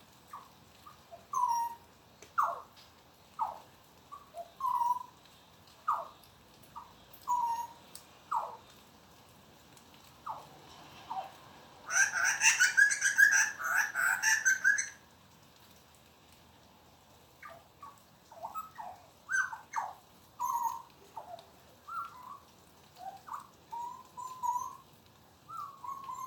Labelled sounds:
Grey Butcherbird (Cracticus torquatus)
- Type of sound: subsong